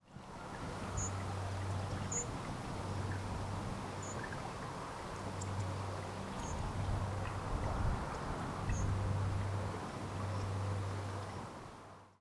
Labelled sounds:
Yellow-crowned Bishop (Euplectes afer)
- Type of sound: call
- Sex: male
- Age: adult
- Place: Arrozal Nossa Senhora do Rosário, Faro District, Portugal
- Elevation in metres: 0
- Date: 2023-09-08 17:23